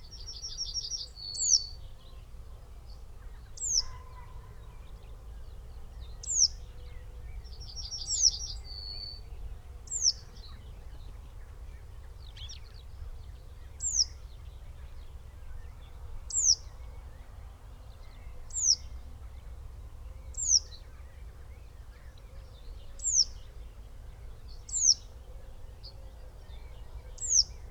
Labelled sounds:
Western Yellow Wagtail (Motacilla flava)